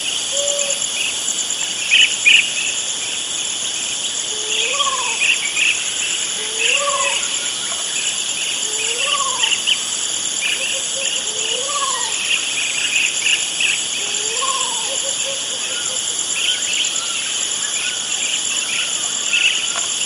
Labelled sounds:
Mottled Wood Owl (Strix ocellata)
- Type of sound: call
- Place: Bardia NP, Dalla Corridor, Nepal
- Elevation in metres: 140
- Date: 2015-06-17 18:30
- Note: NEW IN NEPAL!! 2 birds overlapping, probably a pair, hooping long hoops and quivering calls. Birds where reacting to the playback first night, other night they seem to be frightened by it and called less from more distance. This is the first time the species is recorded in Nepal, it has not previous been mentioned in 'Birds of Nepal' by Inskipp, not even in the vagrant list. So we where vary careful to upload the sound first. But now we are sure because the identification has been approved by Carol and Tim Inskipp and the species will be in there next "Field guide of Nepal"! Also you can read more about this in the 'unknown species' pages in XC